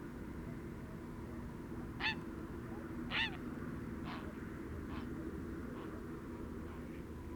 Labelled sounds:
Grey Heron (Ardea cinerea)
- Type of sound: call
- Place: Gmina Rydzyna (near Dąbcze), leszczyński, wielkopolskie, Poland
- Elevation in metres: 90
- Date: 2019-08-26 19:00